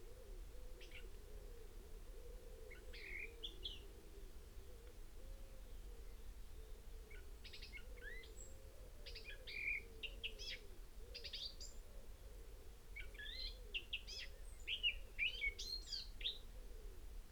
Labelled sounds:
Eurasian Blackcap (Sylvia atricapilla)
- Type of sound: song